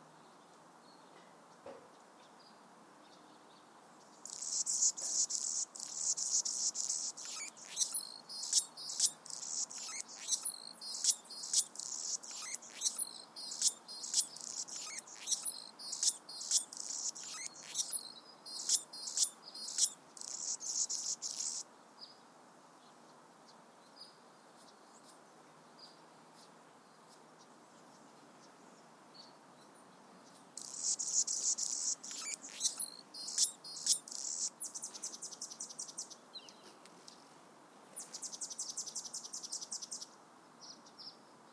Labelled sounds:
Anna's Hummingbird (Calypte anna)